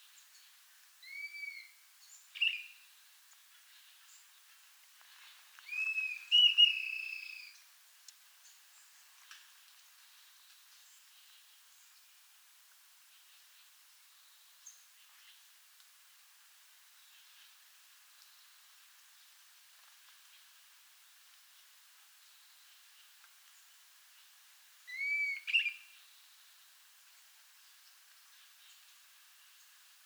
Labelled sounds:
Dusky-capped Flycatcher (Myiarchus tuberculifer)
- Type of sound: call